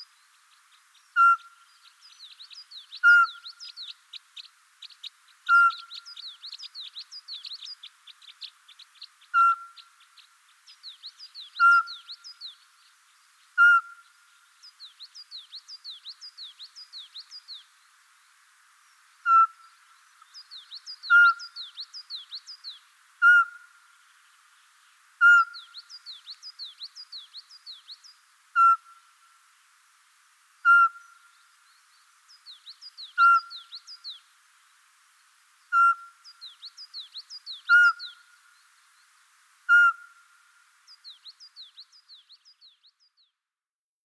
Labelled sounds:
Eurasian Pygmy Owl (Glaucidium passerinum)
- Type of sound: song